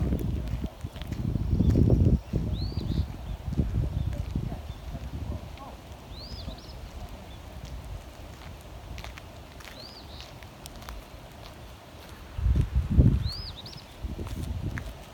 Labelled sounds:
Eastern Phoebe (Sayornis phoebe)
- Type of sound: song
- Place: Vancouver Island (near Victoria), Capital, British Columbia, Canada
- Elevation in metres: 30
- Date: 2019-05-25 15:30